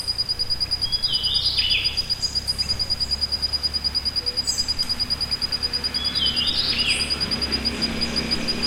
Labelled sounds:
Speckle-breasted Wren (Pheugopedius sclateri)
- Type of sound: song
- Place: Guaduas, Cundinamarca, Colombia
- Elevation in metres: 1400
- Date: 2017-02-13 07:00
- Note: Another cut of pair as XC365945